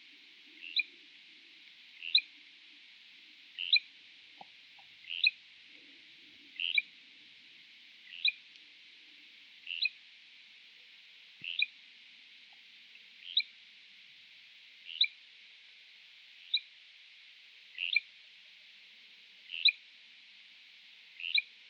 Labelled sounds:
Iberian Grey Shrike (Lanius meridionalis)
- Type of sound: call